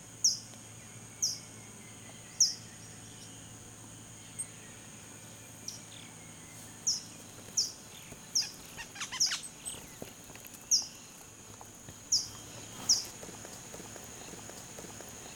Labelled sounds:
Common Tody-Flycatcher (Todirostrum cinereum)
- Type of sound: song
- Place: Chigorodó, Antioquia, Colombia
- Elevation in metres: 70
- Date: 2018-08-26 09:00